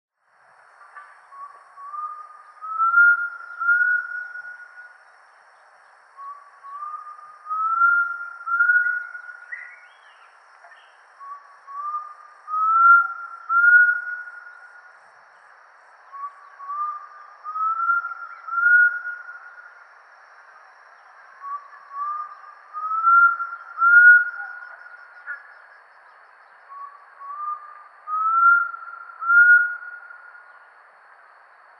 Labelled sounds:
Black Cuckoo (Cuculus clamosus)
- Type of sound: song
- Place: Nkoshya area, Luapula province, Zambia
- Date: 2016-09-20 15:00